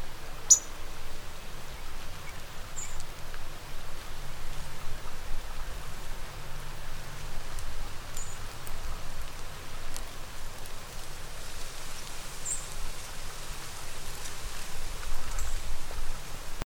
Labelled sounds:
White-crowned Sparrow (Zonotrichia leucophrys)
- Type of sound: call